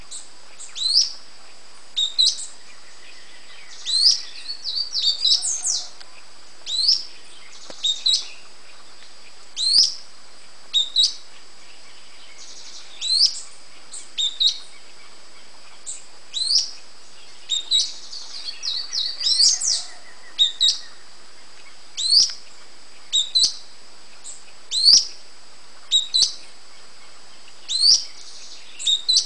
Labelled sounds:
Grey-bellied Spinetail (Synallaxis cinerascens)
- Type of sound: song
- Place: Salete, Santa Catarina, Brazil
- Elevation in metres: 460
- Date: 2010-08-29 09:15